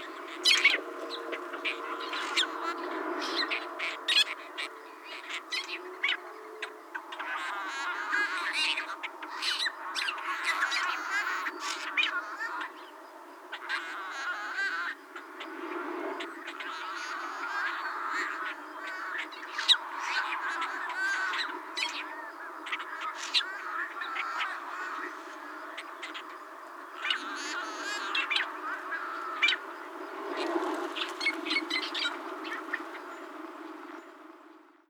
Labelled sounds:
Tricolored Blackbird (Agelaius tricolor)